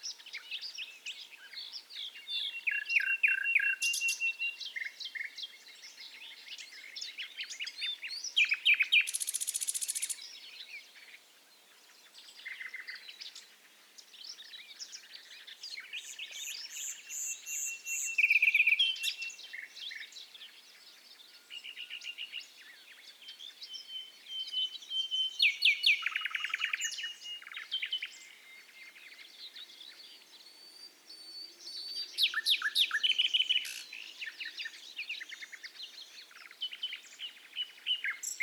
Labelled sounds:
Common Nightingale (Luscinia megarhynchos)
- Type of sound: song